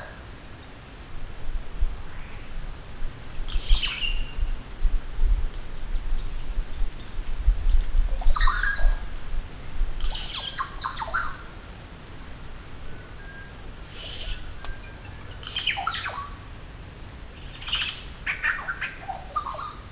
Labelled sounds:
Yellow-rumped Cacique (Cacicus cela)
- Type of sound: song